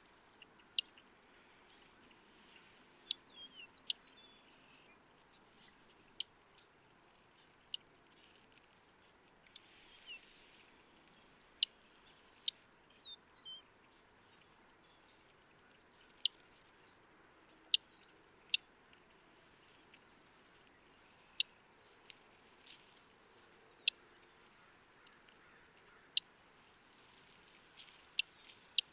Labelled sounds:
LeConte's Sparrow (Ammospiza leconteii)
- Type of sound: call